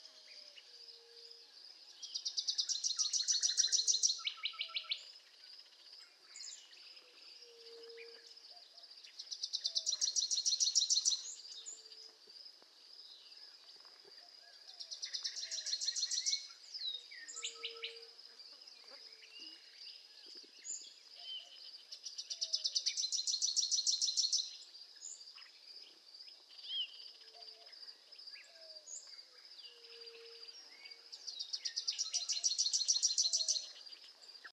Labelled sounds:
Rufous-capped Warbler (Basileuterus rufifrons)
- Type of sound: song